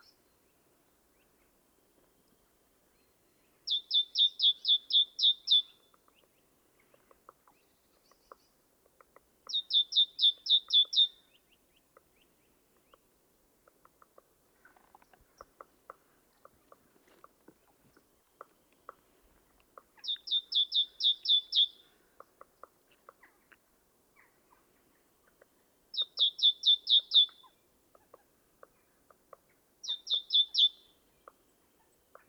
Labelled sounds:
Great Tit (Parus major)
- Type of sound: song